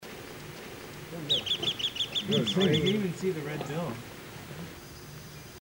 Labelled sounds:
Red-billed Tyrannulet (Zimmerius cinereicapilla)
- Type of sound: song
- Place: Napo: V.Sumaco: "Wild Sumaco Lodge" (500 m N), Ecuador
- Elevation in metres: 1500
- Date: 2009-02-15